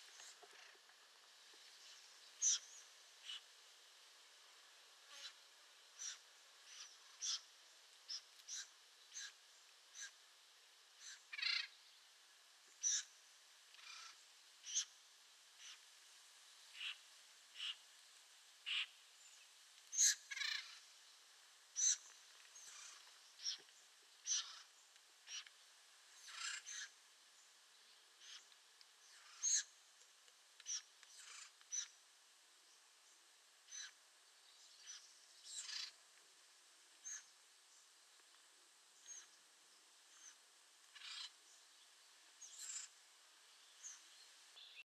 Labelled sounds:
Acorn Woodpecker (Melanerpes formicivorus)